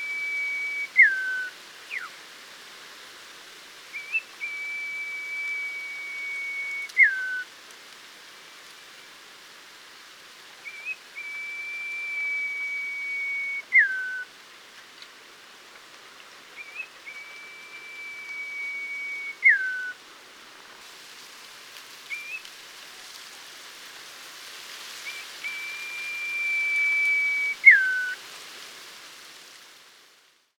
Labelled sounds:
Common Iora (Aegithina tiphia)
- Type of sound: song